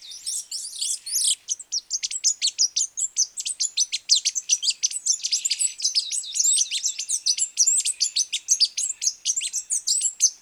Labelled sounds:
Plushcap (Catamblyrhynchus diadema)